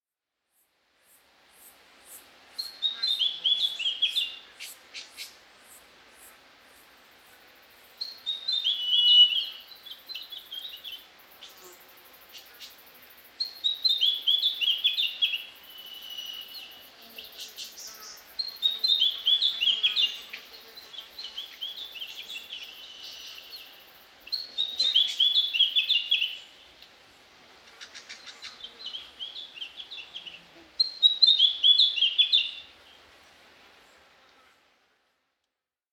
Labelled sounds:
Flame Robin (Petroica phoenicea)
- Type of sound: song
- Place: New England National Park, New South Wales, Australia
- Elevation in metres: 1600
- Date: 2015-12-09 15:30